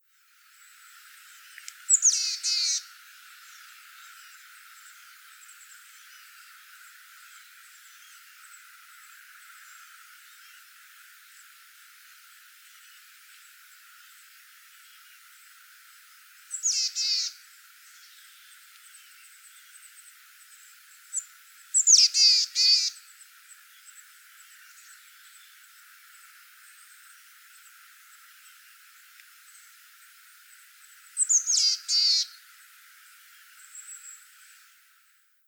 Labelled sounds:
Boreal Chickadee (Poecile hudsonicus)
- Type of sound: call
- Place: Bloomingdale Bog, NY, United States
- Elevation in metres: 450
- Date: 2011-08-10 09:19